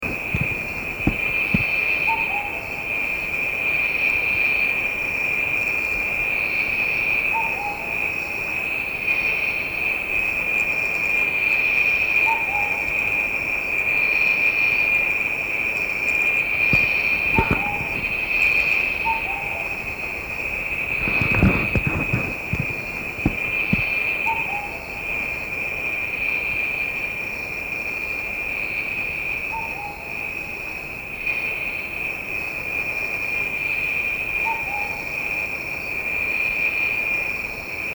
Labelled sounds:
Sulawesi Cuckoo (Cuculus crassirostris)
- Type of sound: song
- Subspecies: crassirostris
- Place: Sulawesi; Lore Lindu NP, near Dongi-dongi, Indonesia
- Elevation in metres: 900